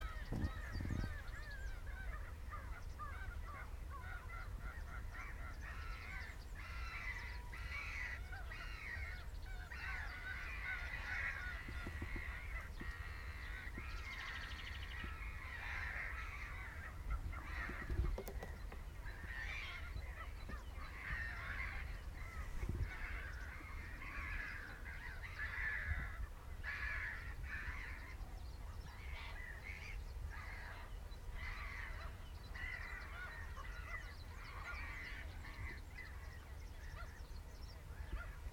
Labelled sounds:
Black-headed Gull (Chroicocephalus ridibundus)
- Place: Eğirdir, Eğirdir, Isparta, Turkey
- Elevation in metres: 900
- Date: 2021-04-23 17:21
- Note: Feeding frenzy at the lake